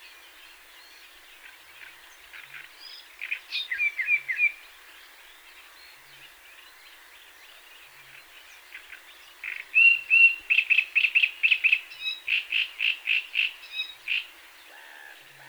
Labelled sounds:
Great Reed Warbler (Acrocephalus arundinaceus)
- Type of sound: song